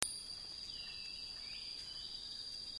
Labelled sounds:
Russet-winged Schiffornis (Schiffornis stenorhyncha)
- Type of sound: song
- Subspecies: stenorhyncha
- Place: Santa Cecilia, Serrania de San Lucas, Colombia
- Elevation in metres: 1550